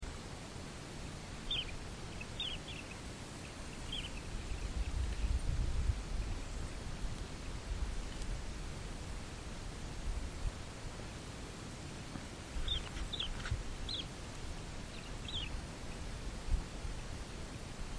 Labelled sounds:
Rufous-chested Plover (Charadrius modestus)
- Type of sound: call
- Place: Banhado do Maçarico, Rio Grande, Rio Grande do Sul, Brazil
- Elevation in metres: 12
- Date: 2012-06-02 16:00
- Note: Flock of c. 50 birds in dry sandy grassland